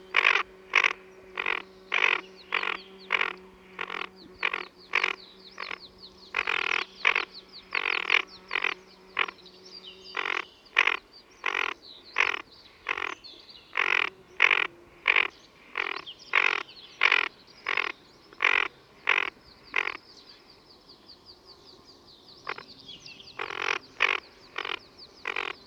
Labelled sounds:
Tufted Duck (Aythya fuligula)
- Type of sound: alarm call, call, song
- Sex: female, male
- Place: Arrondissement de Thonon-les-Bains (near Vacheresse), Haute-Savoie, Auvergne-Rhône-Alpes, France
- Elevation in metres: 1700
- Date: 2022-06-06 07:00